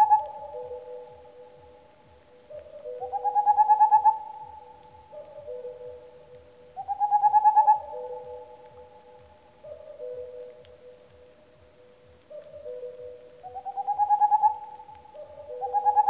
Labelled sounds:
Boreal Owl (Aegolius funereus)
- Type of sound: song